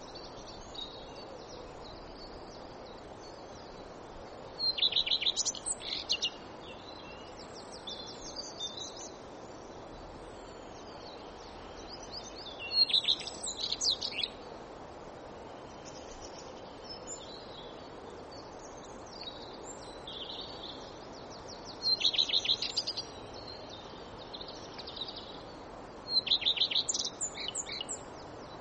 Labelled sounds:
Common Redstart (Phoenicurus phoenicurus)
- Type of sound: song